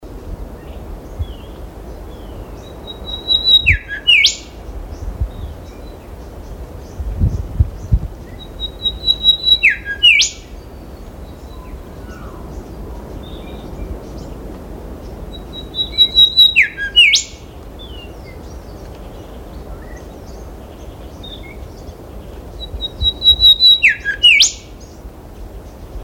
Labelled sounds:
Western Whistler (Pachycephala fuliginosa)
- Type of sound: song
- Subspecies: occidentalis
- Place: Collie Burn, Shire of Collie, Western Australia, Australia
- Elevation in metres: 200
- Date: 1997-09-20 09:30